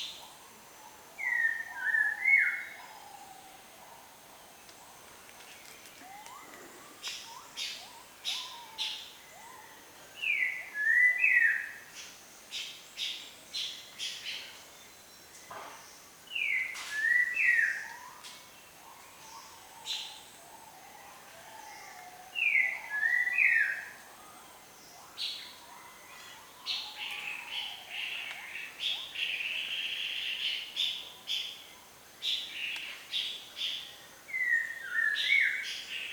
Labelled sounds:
Abbott's Babbler (Malacocincla abbotti)